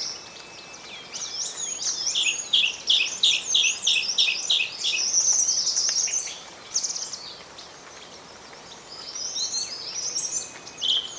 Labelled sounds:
Zappey's Flycatcher (Cyanoptila cumatilis)
- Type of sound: song